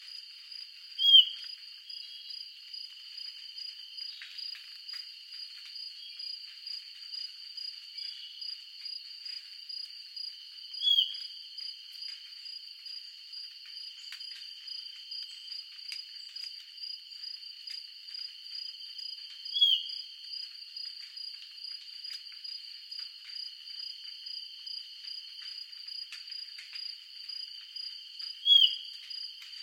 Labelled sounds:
Ochre-breasted Antpitta (Grallaricula flavirostris)
- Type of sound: song
- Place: RNA Arrierito Antioqueño, Anorí, Antioquia, Colombia
- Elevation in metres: 1800
- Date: 2017-01-04 06:30